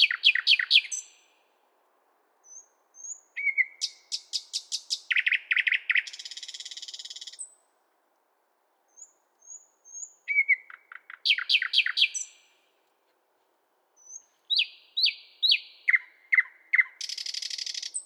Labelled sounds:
Common Nightingale (Luscinia megarhynchos)
- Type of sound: song